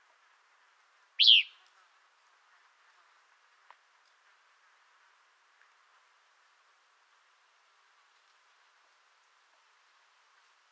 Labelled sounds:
Mountain Elaenia (Elaenia frantzii)
- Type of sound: call
- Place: Cesar, Manaure, Serranía del Perijá, arriba de El Cinco, Colombia
- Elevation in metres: 2875
- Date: 2016-12-14 08:30